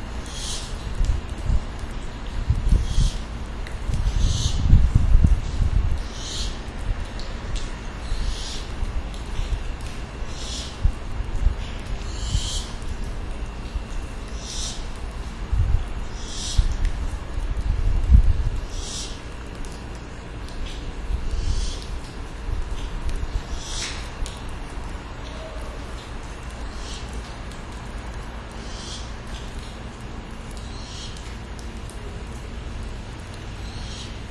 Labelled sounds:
American Barn Owl (Tyto furcata)
- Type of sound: call